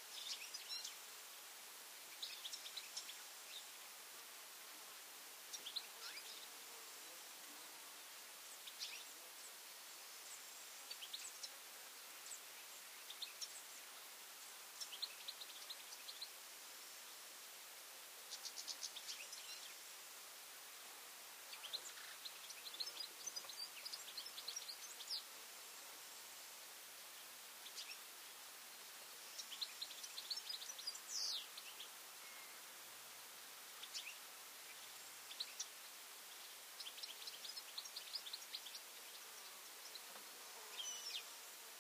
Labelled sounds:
European Goldfinch (Carduelis carduelis)